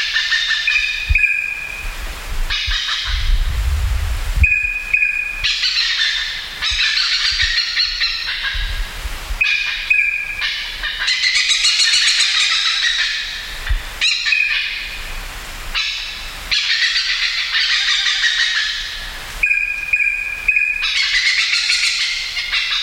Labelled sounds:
Oriental Pied Hornbill (Anthracoceros albirostris)
- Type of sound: call